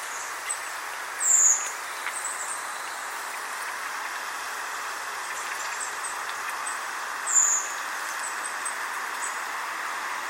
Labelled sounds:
Redwing (Turdus iliacus)
- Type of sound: call
- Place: Dommeilplantsoen, near Genneper Parken, Eindhoven, Noord-Brabant, Netherlands
- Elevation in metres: 20
- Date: 2019-11-14 10:29